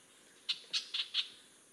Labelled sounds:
Ochraceous Bulbul (Alophoixus ochraceus)
- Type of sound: call
- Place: Kaeng Krachan National Park, Ban Krang, KM 15-18, Phetchaburi, Thailand
- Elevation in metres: 320
- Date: 2015-01-29 08:00